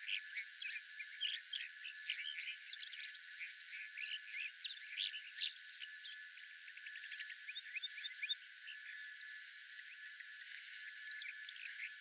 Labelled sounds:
Lark Bunting (Calamospiza melanocorys)